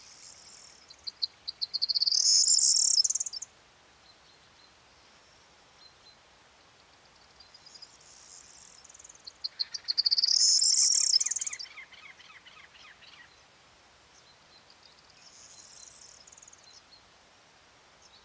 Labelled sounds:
Corn Bunting (Emberiza calandra)
- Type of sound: song
- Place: Alto Guadalquivir (near Villafranca de Córdoba), Córdoba, Andalucía, Spain
- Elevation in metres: 170
- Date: 2018-04-17